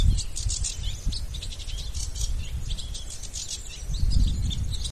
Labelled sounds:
Sedge Warbler (Acrocephalus schoenobaenus)
- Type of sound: song
- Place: Abay, Spain
- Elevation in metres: 800
- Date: 2023-04-10 13:30